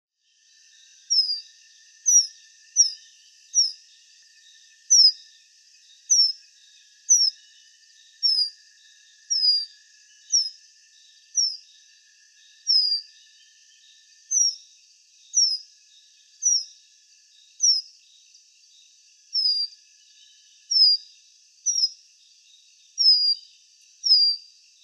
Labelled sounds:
Arnot's Chat (Myrmecocichla arnotti)
- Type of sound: song
- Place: Lukusuzi NP, Eastern province, Zambia
- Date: 2017-12-08 05:00